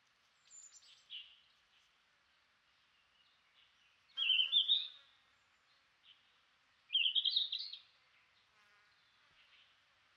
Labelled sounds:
Yellow-rumped Flycatcher (Ficedula zanthopygia)
- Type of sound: song